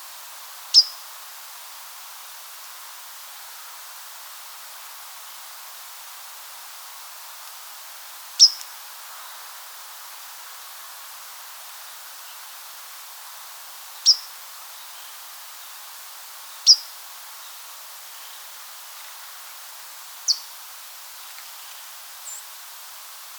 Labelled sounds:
White-throated Sparrow (Zonotrichia albicollis)
- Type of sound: call